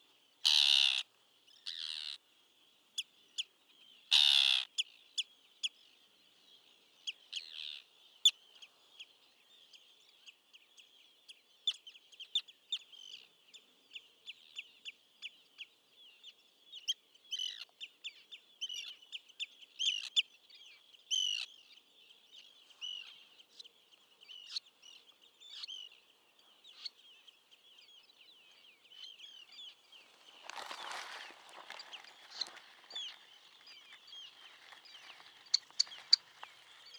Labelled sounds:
Arctic Tern (Sterna paradisaea)